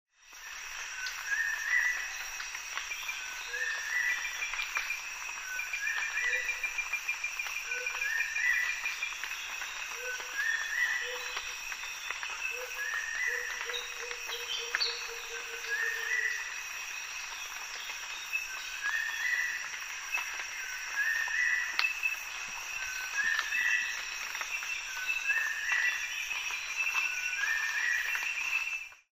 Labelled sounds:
Dusky Long-tailed Cuckoo (Cercococcyx mechowi)
- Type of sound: song
- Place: Ankasa NR, Ghana
- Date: 2022-03-27 07:00